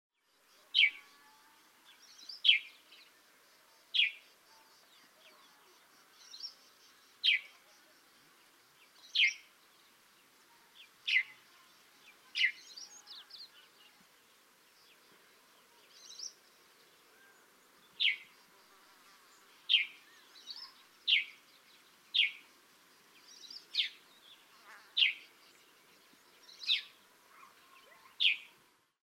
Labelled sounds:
Swainson's Sparrow (Passer swainsonii)
- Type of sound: song
- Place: Road from Goba to Sof Omar, Ethiopia
- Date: 2015-12-11 17:00